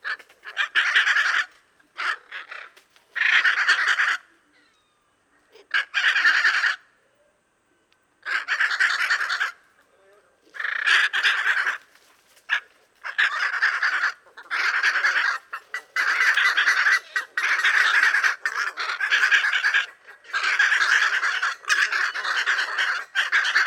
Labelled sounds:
Hyacinth Macaw (Anodorhynchus hyacinthinus)
- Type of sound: call